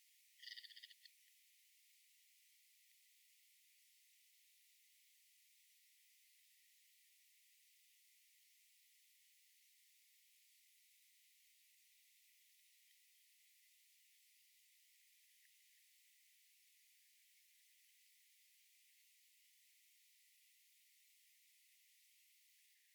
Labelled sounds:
Black Redstart (Phoenicurus ochruros)
- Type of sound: song